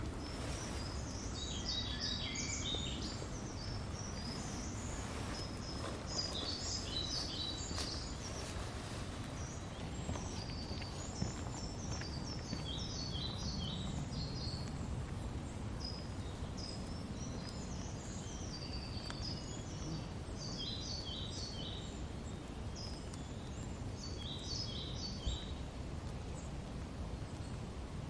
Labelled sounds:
European Pied Flycatcher (Ficedula hypoleuca)
- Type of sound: song
- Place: Region Hannover (near Uetze), Niedersachsen, Germany
- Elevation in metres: 70
- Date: 2021-05-22 14:30
- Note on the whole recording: Tascam DR-05X – recording modified due to strong wind, even in dense forest, where it was recorded